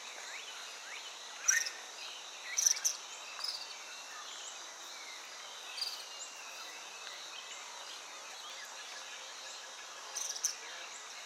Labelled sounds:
African Palm Swift (Cypsiurus parvus)
- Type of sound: flight call
- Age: adult
- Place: Masvingo, Masvingo Province, Zimbabwe
- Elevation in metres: 1100
- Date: 2019-12-09 05:30
- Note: Several birds seen and heard flying overhead near some tall palm trees where they probably have nests in the early morning in mid summer